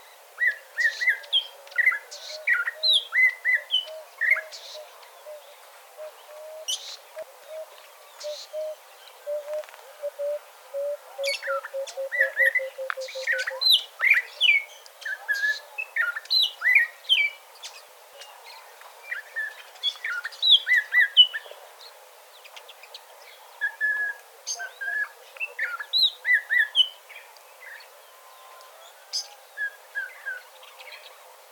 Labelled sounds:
Spotted Palm Thrush (Cichladusa guttata)
- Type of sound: song
- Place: Karatu, Arusha Region, Tanzania
- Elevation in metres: 1500
- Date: 2018-06-10 07:30